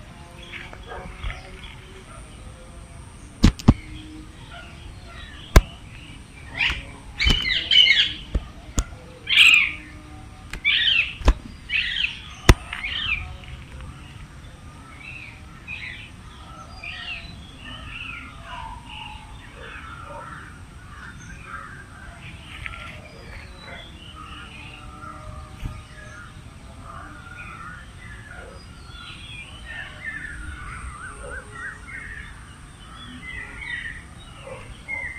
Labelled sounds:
Asian Koel (Eudynamys scolopaceus)